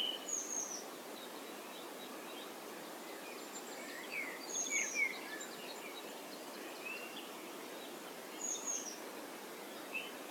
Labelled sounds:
Eurasian Blue Tit (Cyanistes caeruleus)